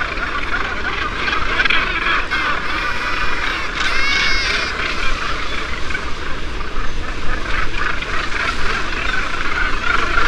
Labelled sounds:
Northern Gannet (Morus bassanus)